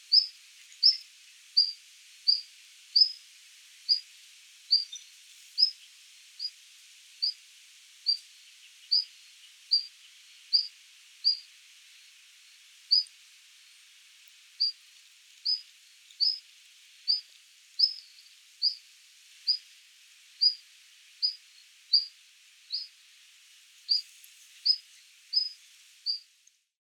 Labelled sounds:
Red-flanked Bluetail (Tarsiger cyanurus)
- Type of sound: call